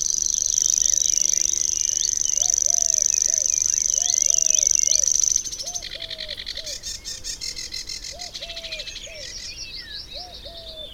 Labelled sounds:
Common Grasshopper Warbler (Locustella naevia)
- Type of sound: song